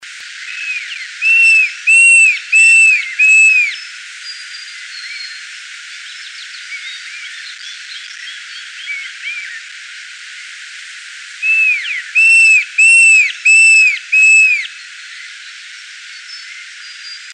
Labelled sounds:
Chinese Babax (Pterorhinus lanceolatus)
- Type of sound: song
- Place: Wawu Shan (entrance road), Sichuan, China
- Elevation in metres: 1600
- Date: 2006-05-05 07:00
- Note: Aggressively filtered due to wind noise and distortion